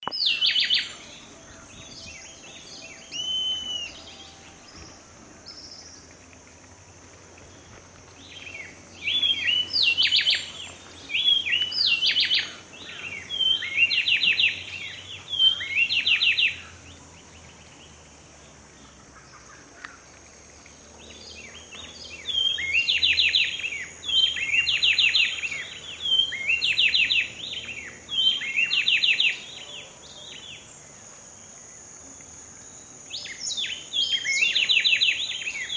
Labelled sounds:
Rufous-breasted Wren (Pheugopedius rutilus)
- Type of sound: song
- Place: Azulita area Merida, Venezuela
- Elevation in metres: 2500
- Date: 2009-05-02 08:00